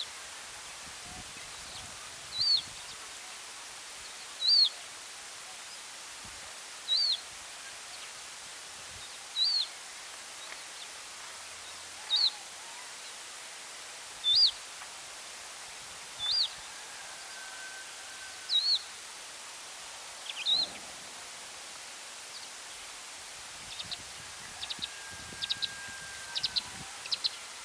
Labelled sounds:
Blanford's Lark (Calandrella blanfordi)